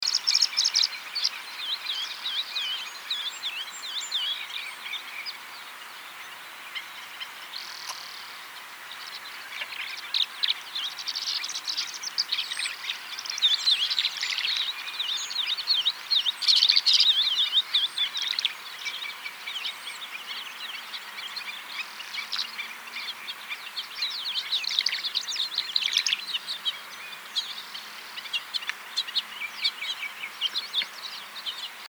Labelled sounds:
Tree Swallow (Tachycineta bicolor)
- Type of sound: call, song
- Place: San Joquin Wildlife Sanctuary, Irvine, Orange County, California, United States
- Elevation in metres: 10
- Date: 2015-05-17 09:20